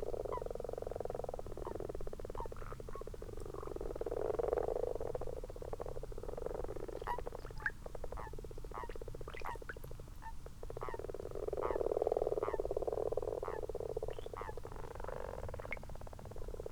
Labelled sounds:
Common Frog (Rana temporaria)
- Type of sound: advertisement call